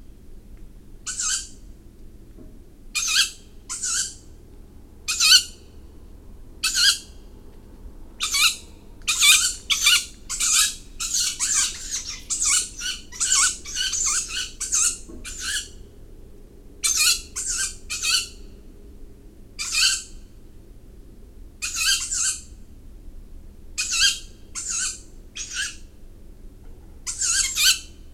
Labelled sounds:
Tawny Owl (Strix aluco)
- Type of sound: begging call